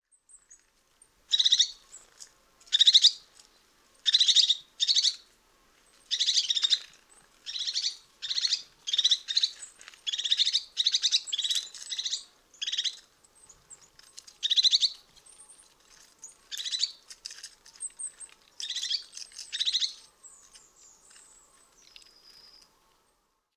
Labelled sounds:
European Crested Tit (Lophophanes cristatus)
- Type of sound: call
- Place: Hornö, Mörkö, Södermanland, Sweden
- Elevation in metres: 20
- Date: 2022-12-28 11:40
- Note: SNR: 52 dB(ISO/ITU) Recorded: General observations: Conifers grow on rocky ground by a bay. A couple of Crested tits feed from a pine tree while calling. Partly cloudy. Temperature: -2°C/28.4°F. Easterly light breeze. Sound classification and rendering: Shirihai, H. and Svensson, L. (2018) Handbook of Western Palearctic Birds. Helm, London. Other distinguishable species: